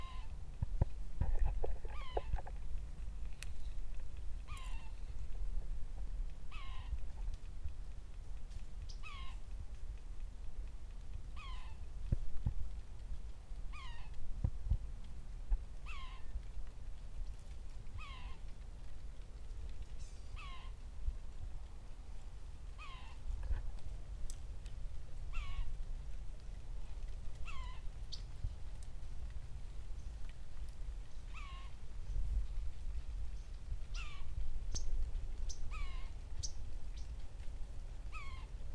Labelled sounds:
Red-naped Sapsucker (Sphyrapicus nuchalis)
- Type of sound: alarm call
- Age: adult
- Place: Ahakhav Tribal Preserve, Parker, La Paz County, Arizona, United States
- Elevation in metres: 110
- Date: 2020-12-25 14:30
- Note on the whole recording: The steady alarm call of the sapsucker was most likely due to the fact that a Cooper's Hawk was perched silently in a Mesquite tree between me and the sapsucker. I was 100' from the calling bird. It was mid day and bird activity was actually quite busy. The only edit of the file was to eliminate a really loud RCKI nearby. The day was warm and mild